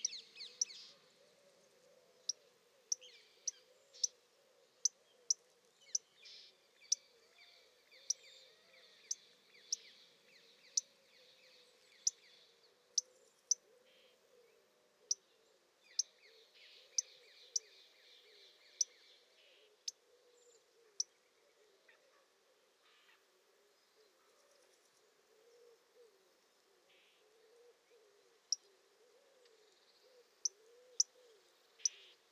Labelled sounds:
Common Grasshopper Warbler (Locustella naevia)